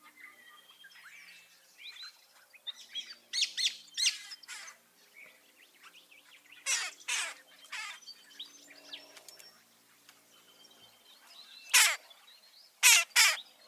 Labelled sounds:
White-browed Babbler (Pomatostomus superciliosus)
- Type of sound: alarm call
- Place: Monarto Woodlands (near Monarto), The Rural City of Murray Bridge, South Australia, Australia
- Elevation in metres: 170
- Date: 2022-09-22 11:25
- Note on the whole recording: A small family party that were foraging on the ground below shrubs. Noisy and conspicuous. I think these are likely alarm calls as the birds flushed when I startled them. Edits: High Pass filter 250Hrz to 12db. Normalization -3db. Minor noise reductions 12db to attenuate anthropogenic noise. Gear: Zoom F3 recorder with a Sennheiser ME66+K6 mic